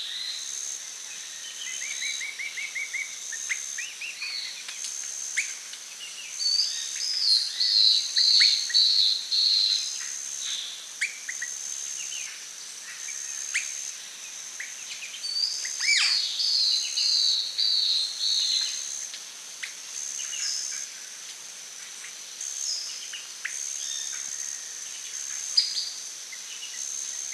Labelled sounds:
Scaled Antbird (Drymophila squamata)